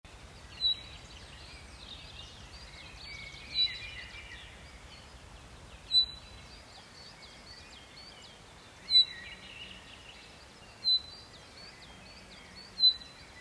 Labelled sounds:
Common Chaffinch (Fringilla coelebs)
- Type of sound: call
- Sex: male
- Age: adult
- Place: Gerede, Bolu, Turkey
- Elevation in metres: 1700
- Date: 2022-04-28 15:30
- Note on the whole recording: On the top of pine tree